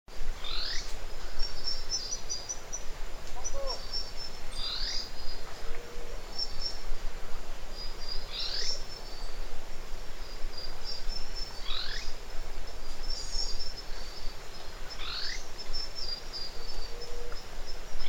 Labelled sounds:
Happy Wren (Pheugopedius felix)
- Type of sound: call
- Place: SE of Sayulita Nayarit Mexico, Mexico
- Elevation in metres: 47
- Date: 2008-12-17
- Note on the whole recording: calling from low in bush would love to know what high 2 note call is